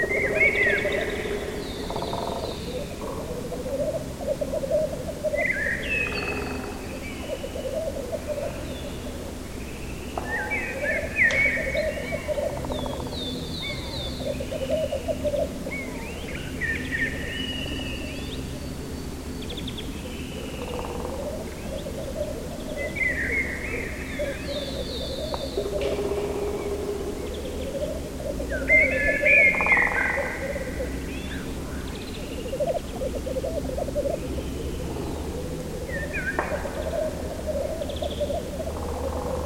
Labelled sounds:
Eurasian Three-toed Woodpecker (Picoides tridactylus)
- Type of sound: drumming
- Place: Södra Flänningen, N om Östervåla, Uppland, Sweden
- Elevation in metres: 70
- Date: 2018-03-27 07:00